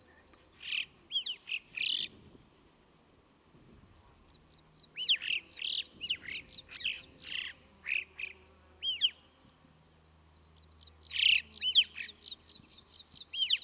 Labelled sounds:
Alpine Chough (Pyrrhocorax graculus)
- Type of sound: alarm call, call, various calls
- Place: Arrondissement de Grenoble (near Villard-de-Lans), Isere, Auvergne-Rhône-Alpes, France
- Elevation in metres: 1900
- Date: 2022-05-27 08:00